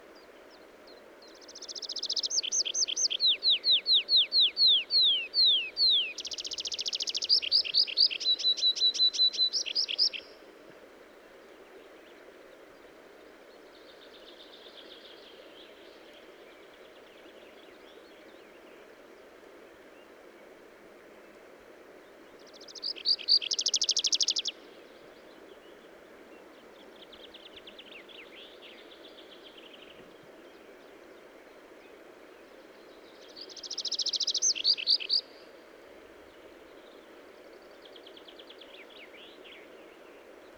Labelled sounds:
Tree Pipit (Anthus trivialis)
- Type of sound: song
- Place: Kåddis, Umeå, Västerbottens län, Sweden
- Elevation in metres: 60
- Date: 2018-05-10 20:00